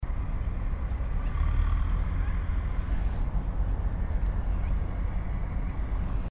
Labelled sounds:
Mandarin Duck (Aix galericulata)
- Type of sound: flight call
- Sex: female
- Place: Dubai, Dubai, United Arab Emirates
- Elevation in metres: 0
- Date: 2022-04-06 07:00